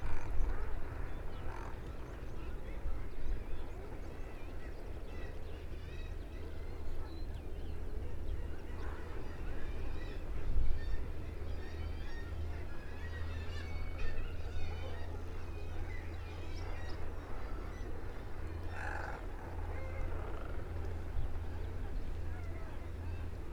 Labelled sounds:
Razorbill (Alca torda)
- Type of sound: call